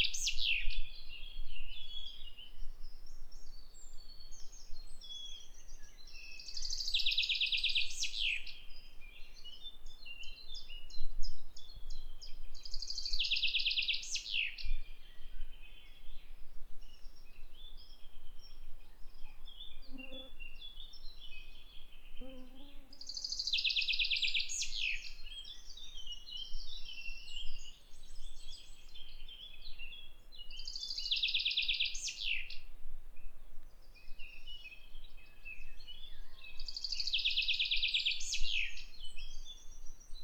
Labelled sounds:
Common Chaffinch (Fringilla coelebs)
- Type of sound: song